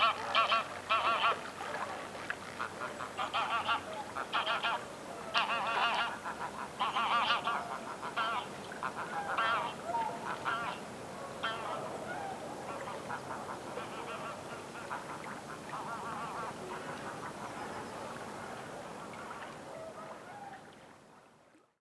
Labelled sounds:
Greylag Goose (Anser anser)
- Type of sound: call